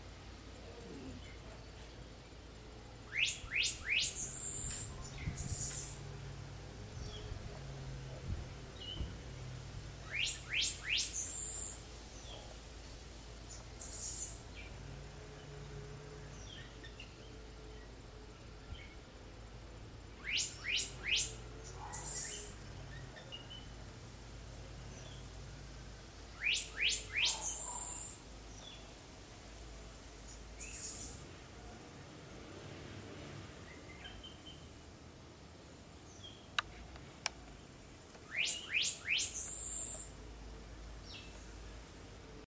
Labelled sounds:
Puerto Rican Bullfinch (Melopyrrha portoricensis)
- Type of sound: song